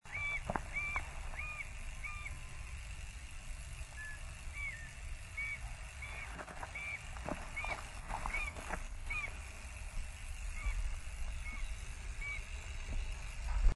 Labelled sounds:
Long-legged Buzzard (Buteo rufinus)
- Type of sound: call
- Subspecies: cirtensis
- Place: Province de Guelmim, Guelmim-Oued Noun, Morocco
- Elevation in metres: 180
- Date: 2016-04-18 09:00
- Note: Electrical sound is of mast it was resting on